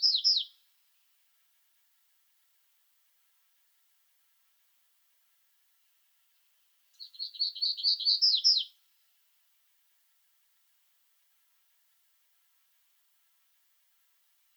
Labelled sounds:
Black-throated Grey Warbler (Setophaga nigrescens)
- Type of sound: song